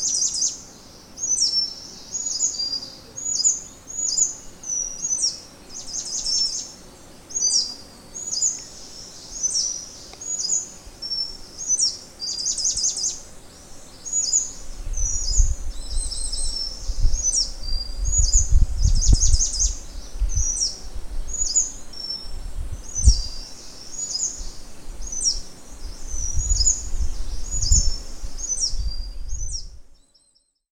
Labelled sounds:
Yellow-bellied Fantail (Chelidorhynx hypoxanthus)
- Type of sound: song